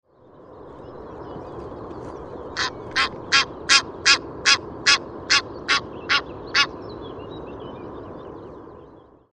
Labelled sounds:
Egyptian Goose (Alopochen aegyptiaca)
- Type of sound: alarm call, call
- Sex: male
- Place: Glockenbuckel, Viernheim, Bergstraße, Hessen, Germany
- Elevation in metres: 100
- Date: 2011-04-20 8:20
- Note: bird obviously standing guard on top of a dead pine tree, giving warning calls on my approach